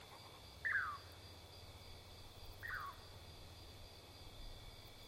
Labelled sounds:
Eared Poorwill (Nyctiphrynus mcleodii)
- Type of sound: song
- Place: KM 3.4 on Provincia Road, near El Tuito, Jalisco, Mexico
- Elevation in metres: 916
- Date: 2010-05-24 21:08